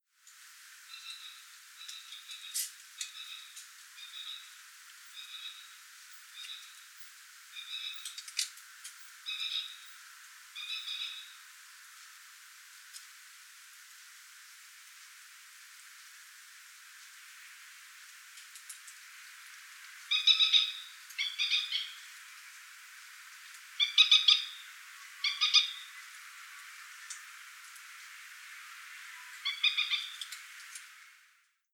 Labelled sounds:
Common Moorhen (Gallinula chloropus)
- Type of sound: nocturnal flight call
- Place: tuin Guus, Laplacestraat Amsterdam, Netherlands
- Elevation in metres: 0
- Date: 2020-05-07 01:14